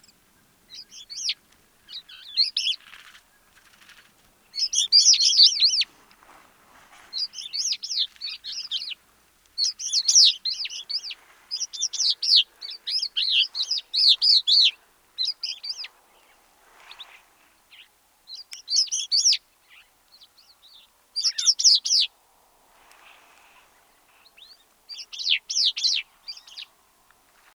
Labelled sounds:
Thekla's Lark (Galerida theklae)
- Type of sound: song